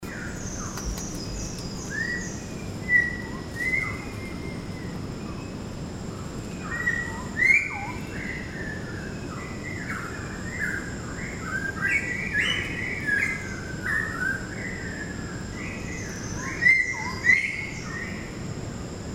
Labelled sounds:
Rusty Pitohui (Pseudorectes ferrugineus)
- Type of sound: song
- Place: Baia River, Western Province, Papua New Guinea
- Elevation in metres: 400
- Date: 2008-02-12 9:00